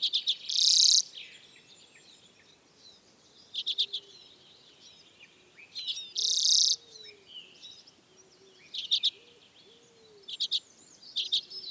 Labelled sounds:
Lesser Redpoll (Acanthis cabaret)
- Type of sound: song